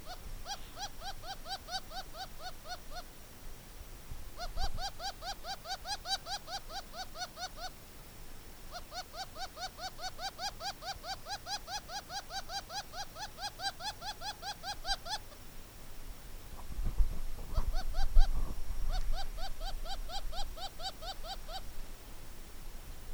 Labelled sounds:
Wattled Jacana (Jacana jacana)